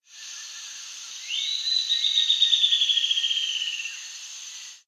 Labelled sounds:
Inambari Woodcreeper (Lepidocolaptes fatimalimae)
- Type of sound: song
- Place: Pantiacolla Lodge, Madre de Dios, Peru
- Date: 2009-07-28 10:00
- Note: ID certainty 90%. (Archiv. tape 545 side A track 153 seq. A)